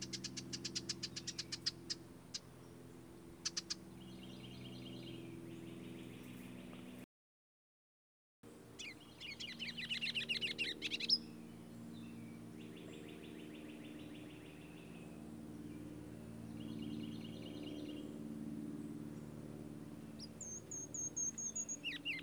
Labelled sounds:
Ruby-crowned Kinglet (Corthylio calendula)